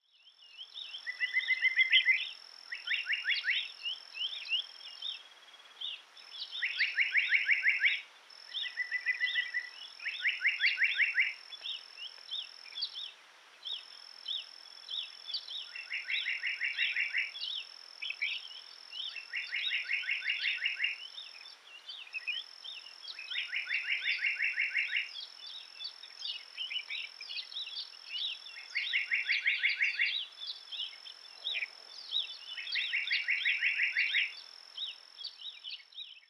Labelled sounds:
Spot-breasted Parrotbill (Paradoxornis guttaticollis)
- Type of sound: song
- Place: Muang Nan Highlands (Buffalo farm area), Luang Prabang, Laos
- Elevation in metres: 1700
- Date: 2022-05-01 11:00
- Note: Min. 2 birds singing